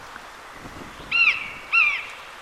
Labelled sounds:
Eurasian Jay (Garrulus glandarius)
- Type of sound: call, song
- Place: Tärnan, Uppland, Sweden
- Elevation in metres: 70
- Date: 2015-04-21 09:00